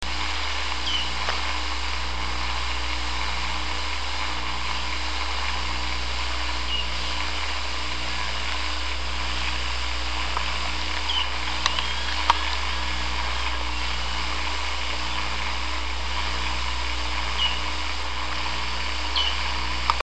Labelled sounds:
Bran-colored Flycatcher (Myiophobus fasciatus)
- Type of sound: call
- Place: Parque dos Manguezais, Pina, Recife, Pernambuco, Brazil
- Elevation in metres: 0
- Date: 2004-12-18 7:30